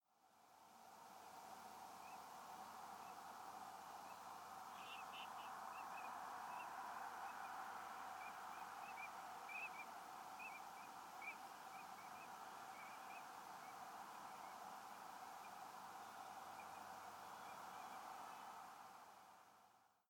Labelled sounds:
Eurasian Teal (Anas crecca)
- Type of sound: nocturnal flight call
- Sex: female, male
- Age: adult
- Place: Panazol, Haute-Vienne, Nouvelle-Aquitaine, France
- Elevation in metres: 300
- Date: 2023-03-29 02:32